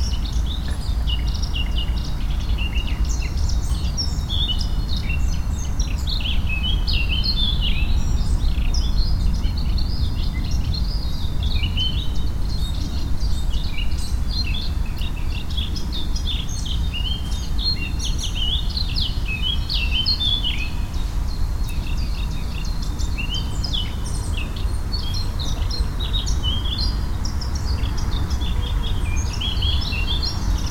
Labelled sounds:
Eurasian Blackcap (Sylvia atricapilla)
- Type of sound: song